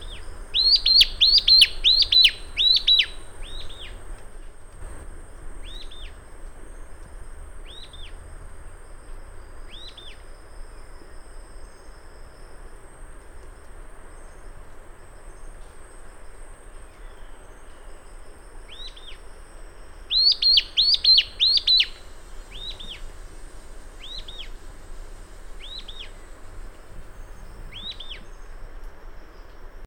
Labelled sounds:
Dot-backed Antbird (Hylophylax punctulatus)
- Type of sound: song